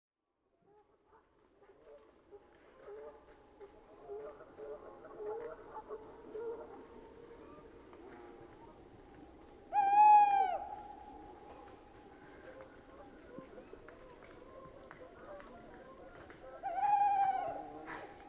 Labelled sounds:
Tawny Owl (Strix aluco)
- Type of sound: song
- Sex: male
- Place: Ryholm, Västergötland, Sweden
- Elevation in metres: 90
- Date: 2015-03-12 18:58